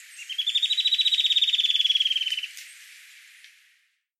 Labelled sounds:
Yellow-breasted Antwren (Herpsilochmus axillaris)
- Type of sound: song
- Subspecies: aequatorialis
- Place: Copalinga Lodge (Zamora - Zamora Chinchipe), Ecuador
- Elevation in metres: 950
- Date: 2015-01-02 08:00
- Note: same ind. as XC209074